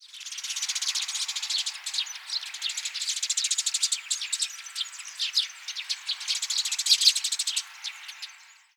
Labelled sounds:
Eurasian Tree Sparrow (Passer montanus)
- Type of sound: call
- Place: Tychy, Tychy, śląskie, Poland
- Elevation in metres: 240
- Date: 2019-04-13 13:00
- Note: Probably conflict between birds. Open area at the edge of the city, high pass filter 2000 Hz, ZOOM H1n